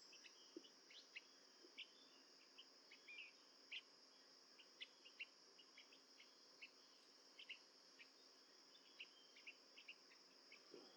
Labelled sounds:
Blue-winged Minla (Actinodura cyanouroptera)
- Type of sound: call